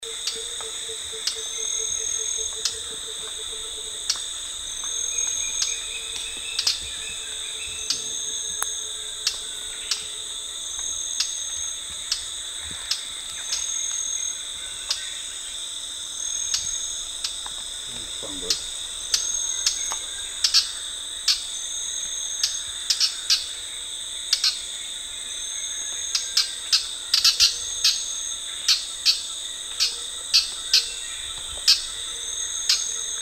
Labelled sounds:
Olive Sunbird (Cyanomitra olivacea)
- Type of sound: call
- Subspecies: cephaelis
- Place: Korup National Park, Cameroon
- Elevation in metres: 100
- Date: 2012-03-29